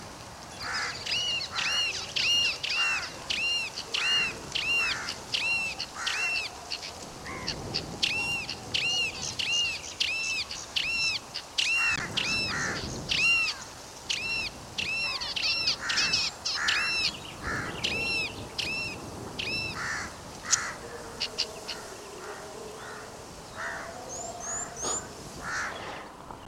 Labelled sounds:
Coastal Cisticola (Cisticola haematocephalus)
- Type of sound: call, excitment call
- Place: Dar es Salaam, Kinondoni, Dar es Salam, Tanzania
- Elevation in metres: 0
- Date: 2019-10-26 10:00